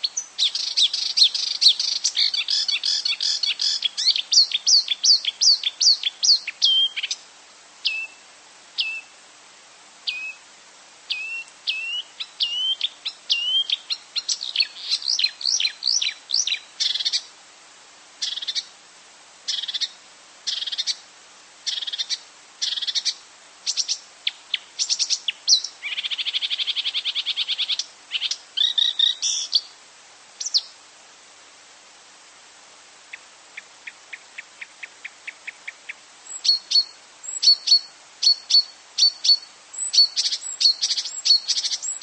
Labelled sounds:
Marsh Warbler (Acrocephalus palustris)
- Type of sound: song